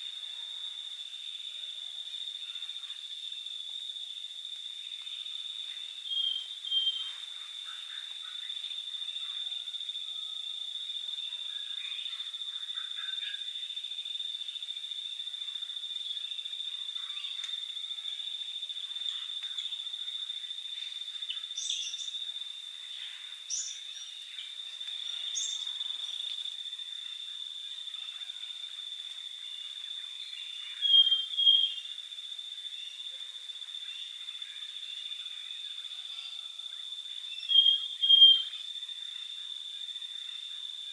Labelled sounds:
Green Hylia (Hylia prasina)